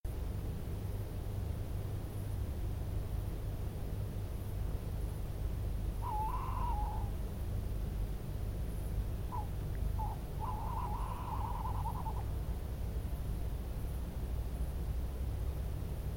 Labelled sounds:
Tawny Owl (Strix aluco)
- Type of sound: song
- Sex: male
- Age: juvenile
- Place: Lion-en-Sullias, Loiret, Centre, France
- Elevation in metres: 130
- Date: 2015-07-24 23:00